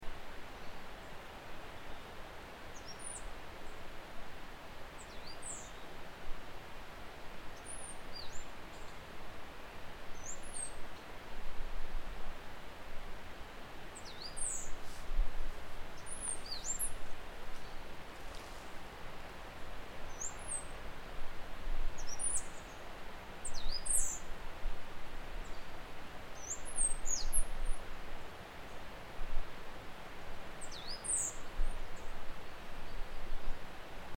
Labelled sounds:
Chestnut-capped Brushfinch (Arremon brunneinucha)
- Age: adult
- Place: PaSos C01, Colombia
- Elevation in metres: 2500
- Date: 2023-01-23 06:30